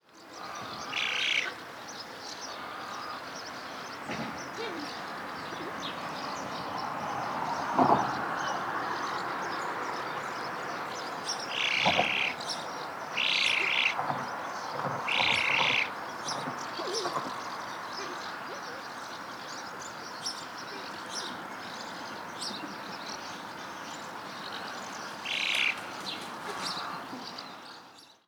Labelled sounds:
Eurasian Spoonbill (Platalea leucorodia)
- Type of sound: begging call, call
- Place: El Condado (near El Rocío), Huelva, Andalusia, Spain
- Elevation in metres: 0
- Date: 2022-07-02 07:39